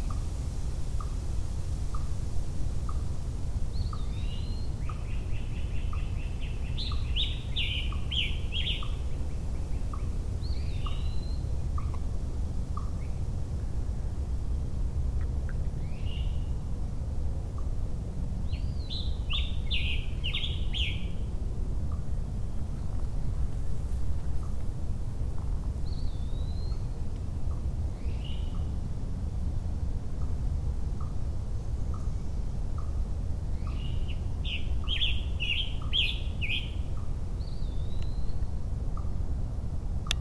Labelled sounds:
Scarlet Tanager (Piranga olivacea)
- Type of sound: song